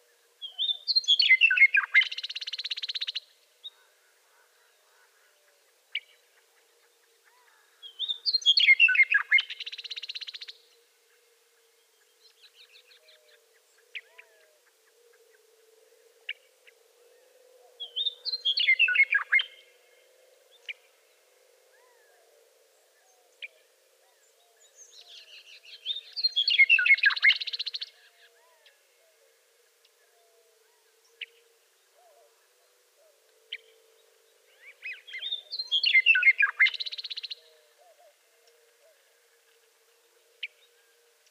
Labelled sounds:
Western Meadowlark (Sturnella neglecta)